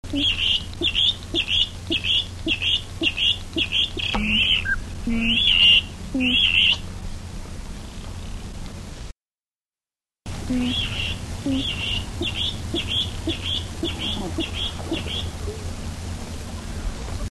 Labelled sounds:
Plumbeous Rail (Pardirallus sanguinolentus)
- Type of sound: song
- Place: Abra Pampa, Jujuy, Argentina
- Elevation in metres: 3500
- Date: 1997-09-25
- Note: The initial notes of each song seem to be missing